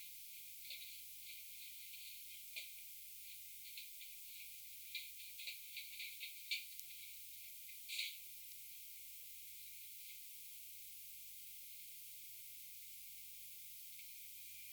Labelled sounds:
Cyprian Plump Bush-cricket (Isophya mavromoustakisi)
- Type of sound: calling song